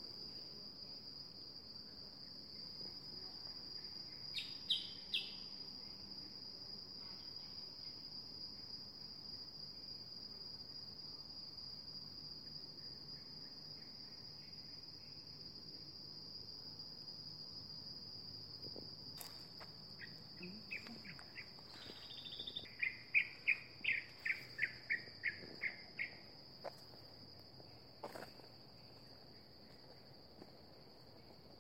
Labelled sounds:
Yellow-whiskered Greenbul (Eurillas latirostris)
- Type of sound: call